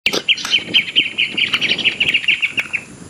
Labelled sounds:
Band-tailed Hornero (Furnarius figulus)
- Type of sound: song
- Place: Araguapaz, Goiás, Alagado na GO 251, próximo ao rio do Peixe, Brazil
- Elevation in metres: 260
- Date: 2018-05-20 14:54